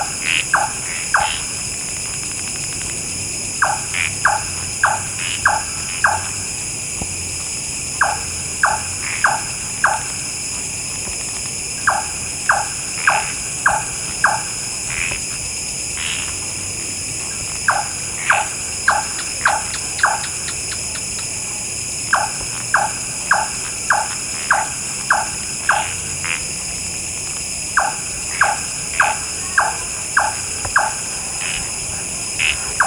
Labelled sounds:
Large-tailed Nightjar (Caprimulgus macrurus)
- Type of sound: call
- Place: Tuaran, Bahagian Pantai Barat, Sabah, Malaysia
- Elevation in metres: 10
- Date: 2018-12-06 22:00